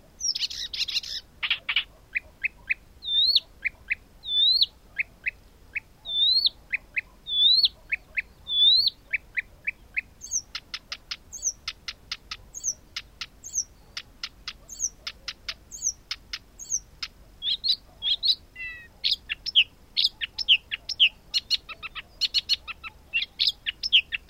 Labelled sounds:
Blyth's Reed Warbler (Acrocephalus dumetorum)
- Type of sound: song